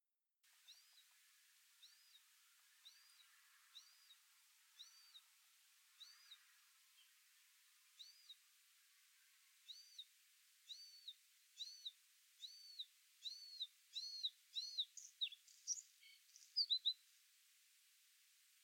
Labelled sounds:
Bluethroat (Luscinia svecica)
- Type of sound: song
- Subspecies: cyanecula
- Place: Esbjerg, Esbjerg Municipality, Region of Southern Denmark, Denmark
- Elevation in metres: 5
- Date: 2020-05-19 22:30